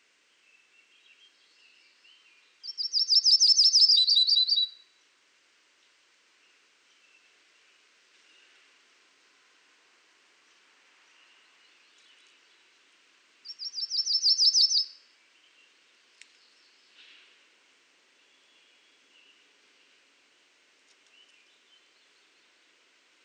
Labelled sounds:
Myrtle Warbler (Setophaga coronata)
- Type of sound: song